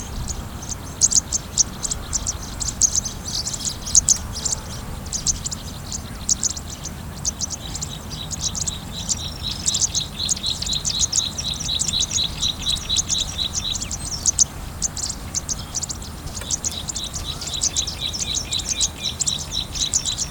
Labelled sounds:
Zitting Cisticola (Cisticola juncidis)
- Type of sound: call
- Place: Lat Krabang, Thailand
- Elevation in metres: 0
- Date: 2019-03-24 08:30